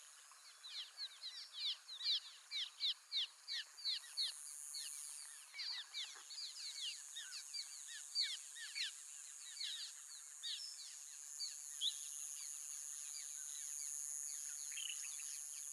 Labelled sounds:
American Cliff Swallow (Petrochelidon pyrrhonota)
- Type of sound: call